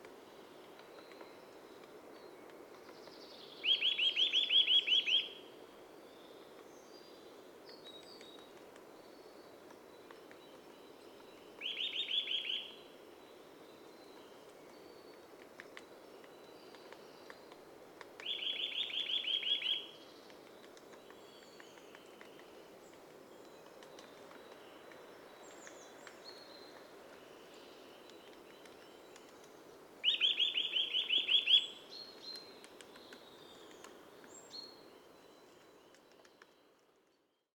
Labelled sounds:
Eurasian Nuthatch (Sitta europaea)
- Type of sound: song